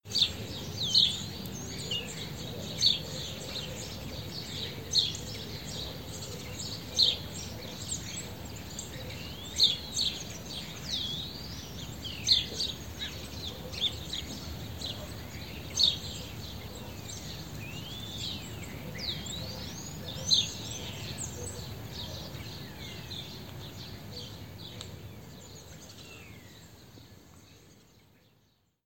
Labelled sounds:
House Sparrow (Passer domesticus)
- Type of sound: song
- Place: Soto del Real, Spain
- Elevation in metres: 950
- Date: 2020-02-16 09:28